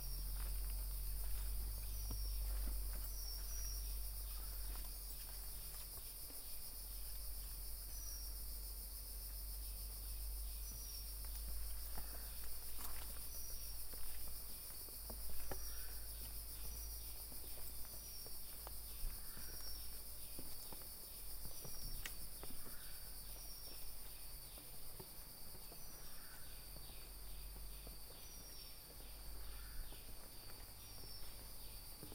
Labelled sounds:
Bornean Forktail (Enicurus borneensis)
- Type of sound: call